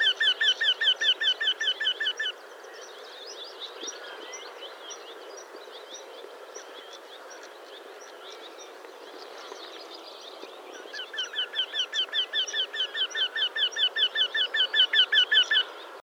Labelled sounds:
Eurasian Wryneck (Jynx torquilla)
- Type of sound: song